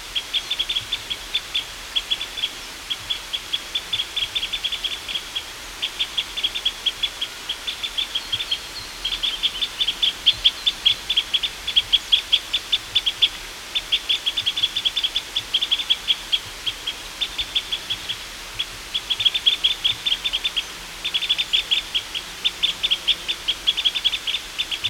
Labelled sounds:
Red Crossbill (Loxia curvirostra)
- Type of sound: call